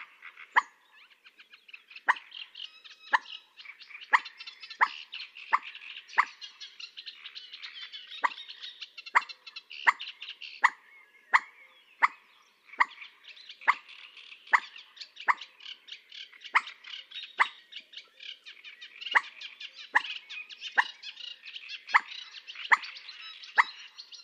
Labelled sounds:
Common Moorhen (Gallinula chloropus)
- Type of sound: song